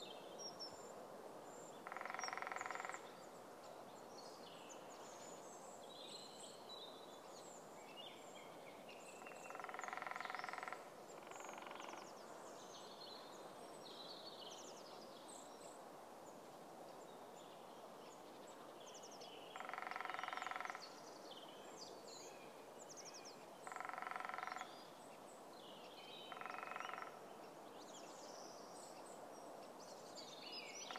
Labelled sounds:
Lesser Spotted Woodpecker (Dryobates minor)